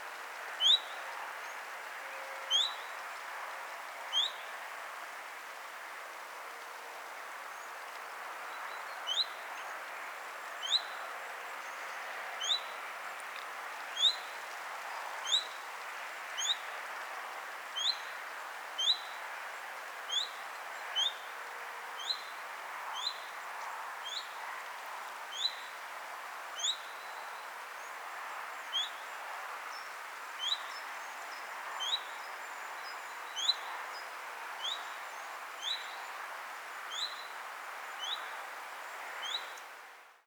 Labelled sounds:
Common Redstart (Phoenicurus phoenicurus)
- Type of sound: call